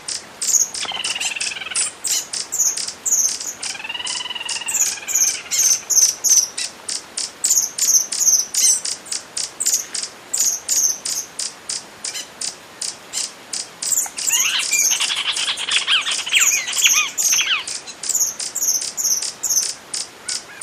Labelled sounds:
Glittering-throated Emerald (Chionomesa fimbriata)
- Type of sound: alarm call, call, duet
- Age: adult
- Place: Santa Rita do Novo Destino, Goiás, Chácara Jayrson, Brazil
- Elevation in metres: 500
- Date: 2022-06-17 8:26